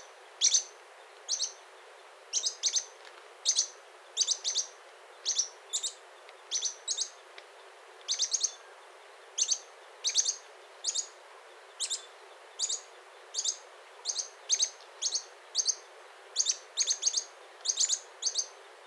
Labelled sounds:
Pallid Spinetail (Cranioleuca pallida)
- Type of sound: call